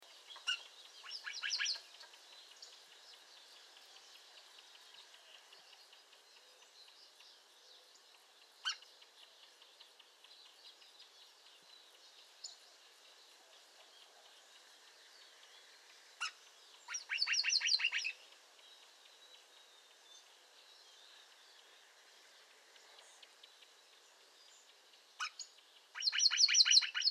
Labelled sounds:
Canyon Towhee (Melozone fusca)
- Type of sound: call, song
- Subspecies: mesoleuca
- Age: adult
- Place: Portal, Arizona, United States
- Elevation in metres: 1400
- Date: 2020-08-01 09:53
- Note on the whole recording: calls and simple songs by a bird first under Rose Ann's truck then on top of the roof rack on my vehicle; it had been doing more growling types of calls just before I started recording; this sort of vocalization is heard regularly and is often given from in or around our vehicles, often with another bird not obviously present (i.e., close at hand, but one could easily be in earshot)